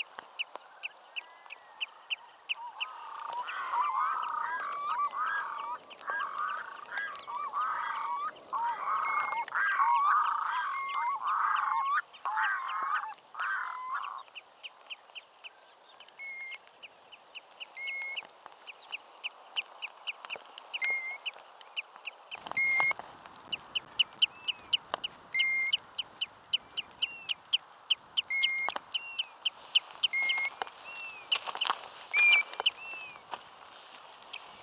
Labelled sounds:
European Golden Plover (Pluvialis apricaria)